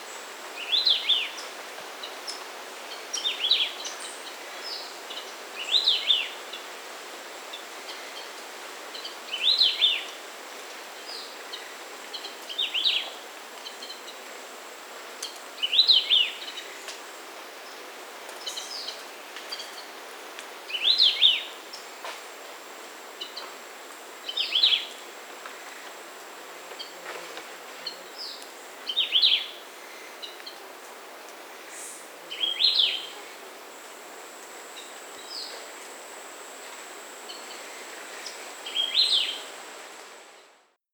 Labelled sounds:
Dusky-capped Greenlet (Pachysylvia hypoxantha)
- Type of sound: song
- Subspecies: fuscicapillus
- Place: Reserva Natural La Isla Escondida, Orito, Putumayo, Colombia
- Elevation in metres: 850
- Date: 2018-12-31 09:30